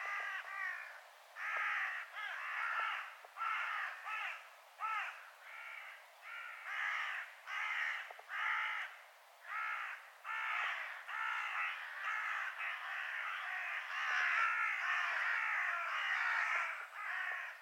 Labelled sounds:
Carrion Crow (Corvus corone)
- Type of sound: flight call